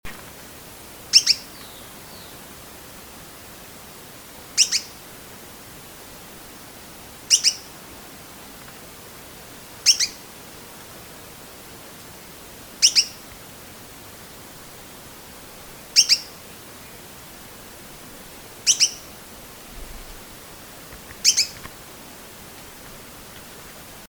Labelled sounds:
White-throated Spadebill (Platyrinchus mystaceus)
- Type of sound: call
- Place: Lavras, Lavras, Minas Gerais, Brazil
- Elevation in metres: 1000
- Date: 2014-02-02 14:00